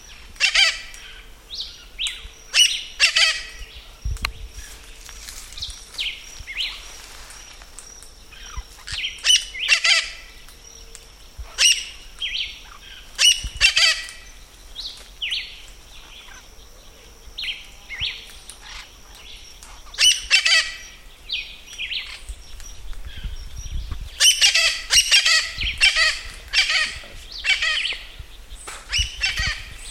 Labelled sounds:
Hispaniolan Amazon (Amazona ventralis)
- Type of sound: call
- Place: "La Placa"; Sendero Bosque Ensueño trail, Dominican Republic
- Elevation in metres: 460
- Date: 2017-09-04 07:00
- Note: Two birds perched on open branches, clearly seen. At the end of the recording they are flying off